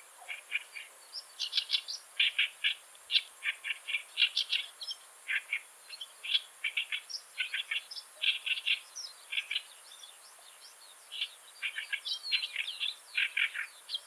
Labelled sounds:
Oriental Reed Warbler (Acrocephalus orientalis)
- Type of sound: song